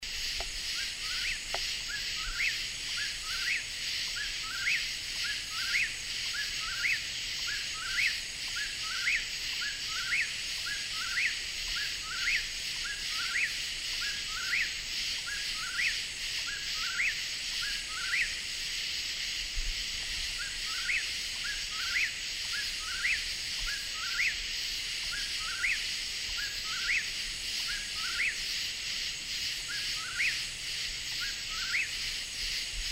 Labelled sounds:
Eastern Whip-poor-will (Antrostomus vociferus)
- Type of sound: song
- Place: Stearns, McCreary County, Kentucky, United States
- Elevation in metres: 460
- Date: 2015-07-29 21:00